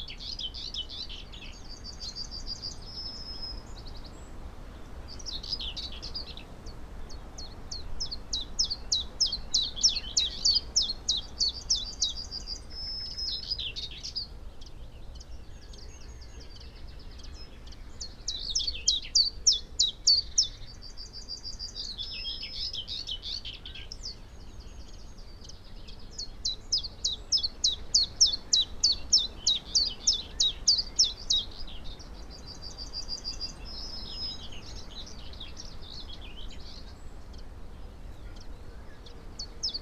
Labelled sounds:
Common Chiffchaff (Phylloscopus collybita)